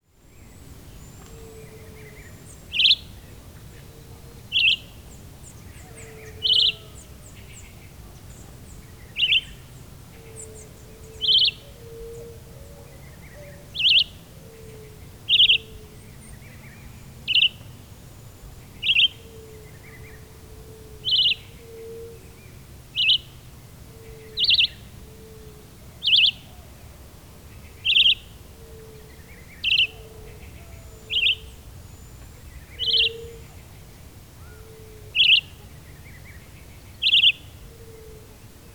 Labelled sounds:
Chivi Vireo (Vireo chivi)
- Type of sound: song
- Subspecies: diversus
- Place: Serra dos Cocais, Valinhos, São Paulo, Brazil
- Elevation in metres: 800
- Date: 2020-09-06 08:22